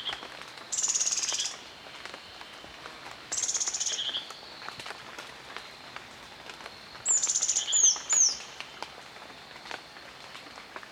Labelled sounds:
White-eyed Stipplethroat (Epinecrophylla leucophthalma)
- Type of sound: call, song
- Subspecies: sordida
- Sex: female, male
- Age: adult
- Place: Parauapebas, Pará, Brazil
- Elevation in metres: 500
- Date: 2020-10-14 06:30